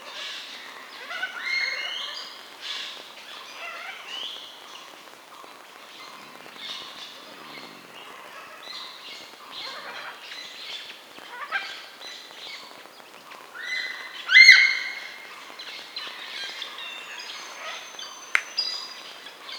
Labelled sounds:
Tickell's Brown Hornbill (Anorrhinus tickelli)
- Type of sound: call